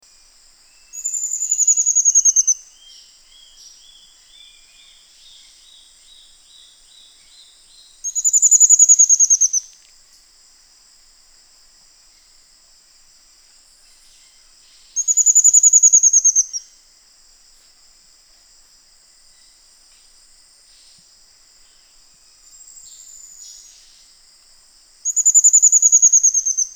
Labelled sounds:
Rufous-backed Stipplethroat (Epinecrophylla haematonota)
- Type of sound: song
- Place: Mitu, Vaupes, Colombia
- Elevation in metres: 190
- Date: 2011-06-09 11:00